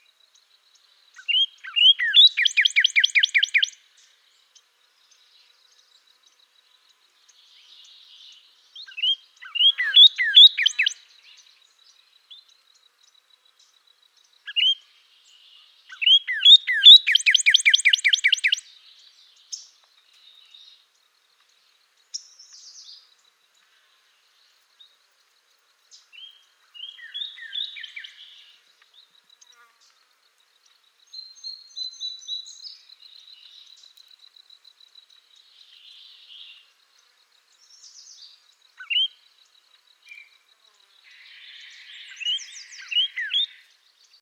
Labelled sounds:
Northern Cardinal (Cardinalis cardinalis)
- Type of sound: song